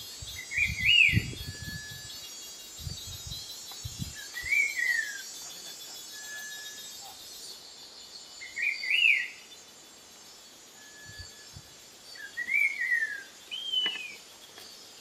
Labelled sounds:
Slate-colored Grosbeak (Saltator grossus)
- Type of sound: song
- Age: adult
- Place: Sinop, Mato Grosso, Estrada Clotilde, Brazil
- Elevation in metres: 380
- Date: 2022-09-21 10:30
- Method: in the hand